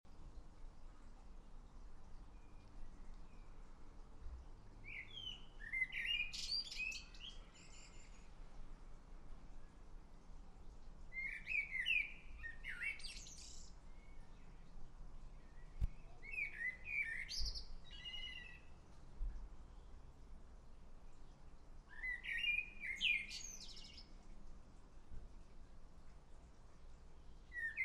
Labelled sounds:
Common Blackbird (Turdus merula)
- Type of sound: song
- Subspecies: merula
- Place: Norwich, United Kingdom
- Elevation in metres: 30
- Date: 2016-06-16 19:30
- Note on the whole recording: Same male as in other recordings by myself at this locality